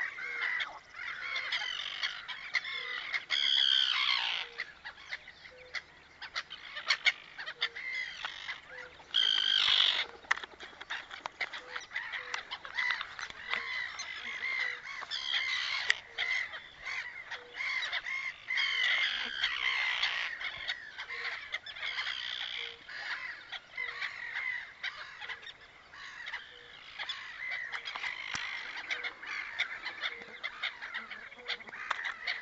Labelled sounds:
Common Tern (Sterna hirundo)